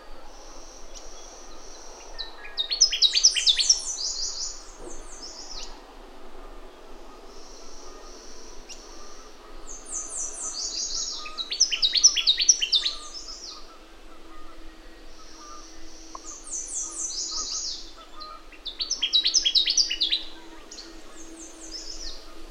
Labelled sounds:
Connecticut Warbler (Oporornis agilis)
- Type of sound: song